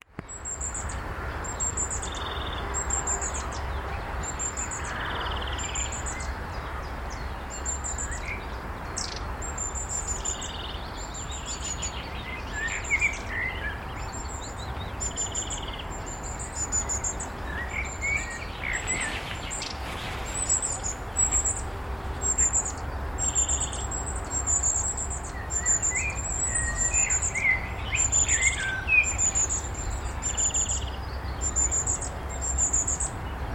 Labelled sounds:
Long-tailed Tit (Aegithalos caudatus)
- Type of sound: call, song
- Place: Berlin, Berlin, Germany
- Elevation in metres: 70
- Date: 2000-04-17 00:00